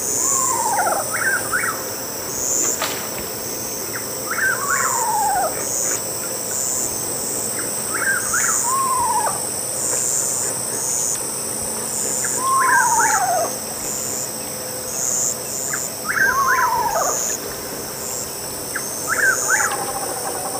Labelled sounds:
Eastern Screech Owl (Megascops asio)
- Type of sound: song